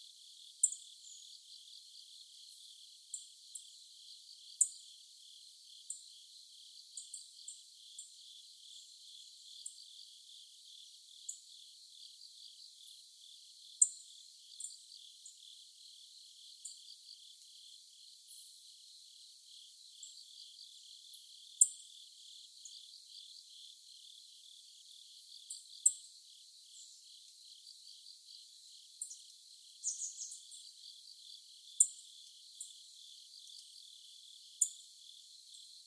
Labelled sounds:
Yellow-throated Bunting (Emberiza elegans)
- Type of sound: call